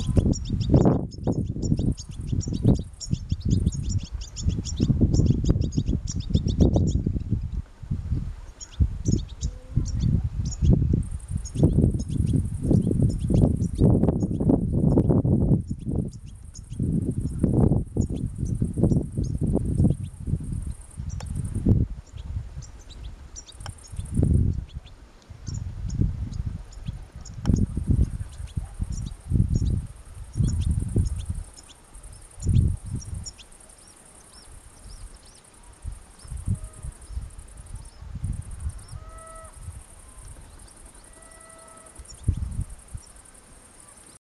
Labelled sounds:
European Goldfinch (Carduelis carduelis)
- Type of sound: call